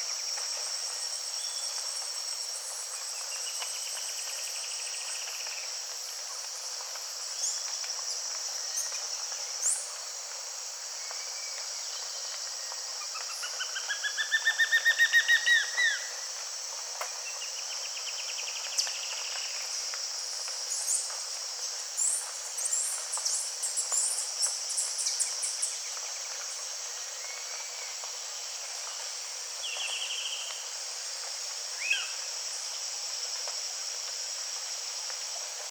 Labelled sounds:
Greyish Mourner (Rhytipterna simplex)